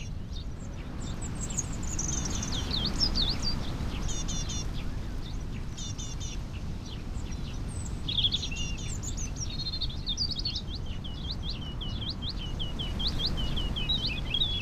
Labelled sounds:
Great Tit (Parus major)
- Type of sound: call
- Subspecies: newtoni
- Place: Ryedale District (near Helperthorpe), North Yorkshire, England, United Kingdom
- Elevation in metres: 80
- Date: 2024-02-04 09:03